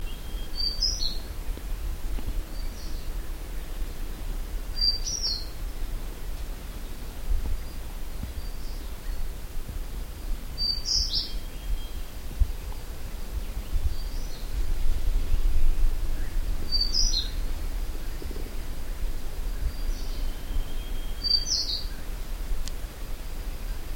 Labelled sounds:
Chinese Shortwing (Brachypteryx sinensis)
- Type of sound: call
- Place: Hunan province, Ba Da Gong Shan, China
- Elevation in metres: 1800
- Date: 2010-06-04